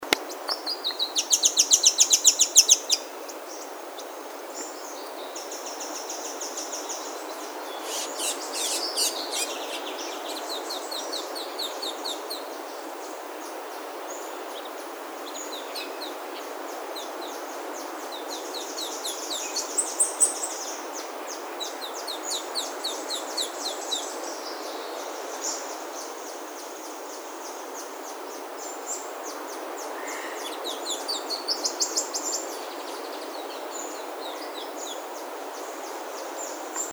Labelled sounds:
Seychelles Fody (Foudia sechellarum)
- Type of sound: call
- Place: S shore Aride Is., Seychelles
- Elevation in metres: 5
- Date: 2008-12-07 14:45
- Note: Natural vocalizations